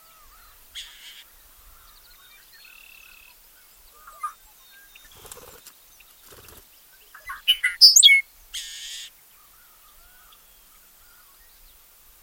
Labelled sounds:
Bobolink (Dolichonyx oryzivorus)
- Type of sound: song
- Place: Foam Lake No. 276 (near Margo), Division No. 10, Saskatchewan, Canada
- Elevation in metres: 550
- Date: 2014-06-13 05:00
- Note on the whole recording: Multiple Bobolinks in track. Uploaded by: Patrick Turgeon Modifications: HPF500